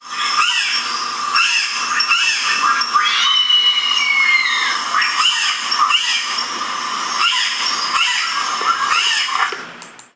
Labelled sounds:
Harpy Eagle (Harpia harpyja)
- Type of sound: call
- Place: Itanhaém, Itanhaém, São Paulo, Brazil
- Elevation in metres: 10
- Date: 2012-10-20 16:30